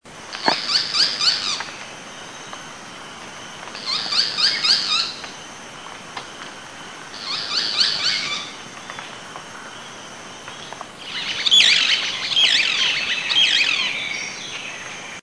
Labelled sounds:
Boat-billed Flycatcher (Megarynchus pitangua)
- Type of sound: song
- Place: Pernambuco, Igarassu, Usina São José, Brazil
- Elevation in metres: 4
- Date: 2007-10-10